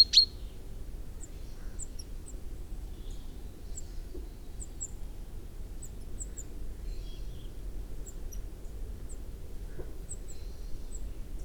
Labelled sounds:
Great Tit (Parus major)
- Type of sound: call